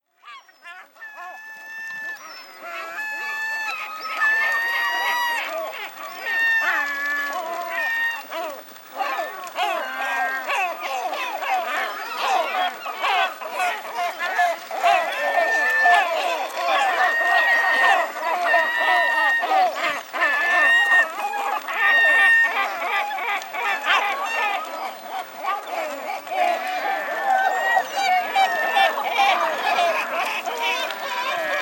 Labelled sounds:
Great Black-backed Gull (Larus marinus)
- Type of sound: call
- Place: Vadso, Vadsø, Finnmark, Norway
- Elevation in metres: 30
- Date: 2009-06-24 09:00
- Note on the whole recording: calls in a fishery